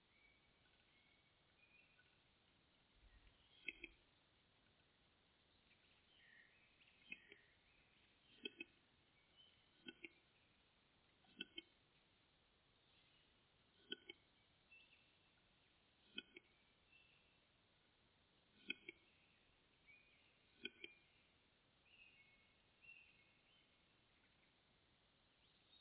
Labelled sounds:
Western Capercaillie (Tetrao urogallus)
- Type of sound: song